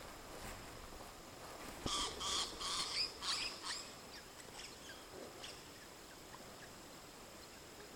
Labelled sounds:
Crimson Rosella (Platycercus elegans)
- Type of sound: flight call
- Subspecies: nigrescens
- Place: Old Boonjie Road, Topaz, Tablelands Regional, Queensland, Australia
- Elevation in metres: 800
- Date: 2020-11-10 07:00